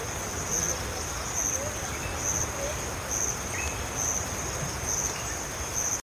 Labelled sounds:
Hume's Hawk-Owl (Ninox obscura)
- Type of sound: call
- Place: South Andaman, Andaman and Nicobar Islands, India
- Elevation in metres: 10
- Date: 2019-08-14 10:30